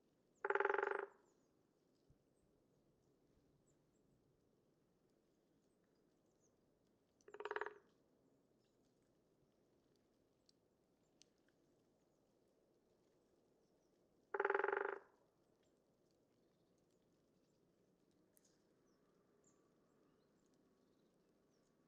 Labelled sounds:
Great Spotted Woodpecker (Dendrocopos major)
- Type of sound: drumming